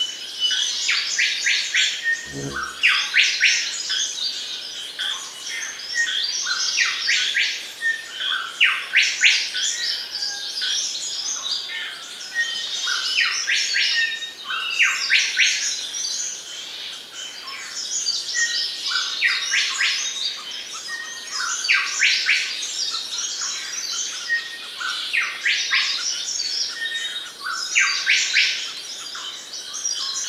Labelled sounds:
Hooded Whistler (Pachycephala implicata)
- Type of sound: song